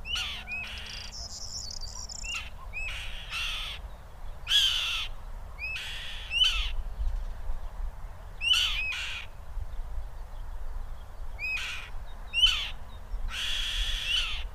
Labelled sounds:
Black-winged Kite (Elanus caeruleus)
- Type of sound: alarm call